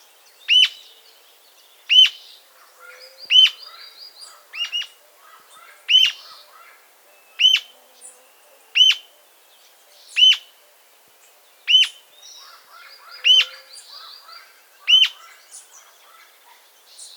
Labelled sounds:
Rufous-tailed Jacamar (Galbula ruficauda)
- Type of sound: call
- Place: Nilo, Cundinamarca, Colombia
- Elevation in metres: 500
- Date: 2020-05-24 07:00